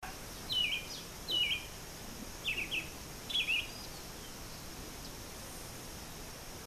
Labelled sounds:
Black-billed Thrush (Turdus ignobilis)
- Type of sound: song
- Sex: male
- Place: Macas, Morona-Santiago, Ecuador
- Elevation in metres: 950
- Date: 2016-12-28 08:00